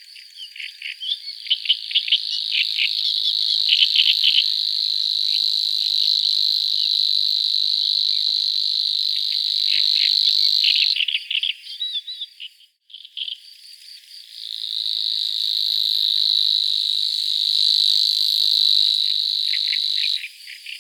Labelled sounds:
Savi's Warbler (Locustella luscinioides)
- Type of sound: song